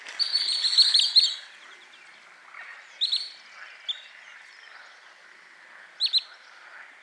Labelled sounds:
Wood Sandpiper (Tringa glareola)
- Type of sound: flight call
- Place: Rogliano, Haute-Corse, Corse, France
- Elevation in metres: 0
- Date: 2019-04-12 07:00